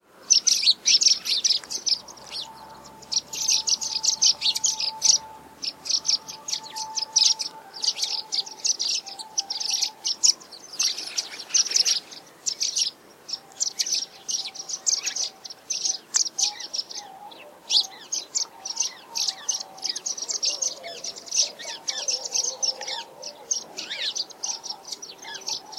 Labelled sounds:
Indian Silverbill (Euodice malabarica)
- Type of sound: call
- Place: Bikaner, Bikaner, Rajasthan, India
- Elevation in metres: 194
- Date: 2013-12-30 08:46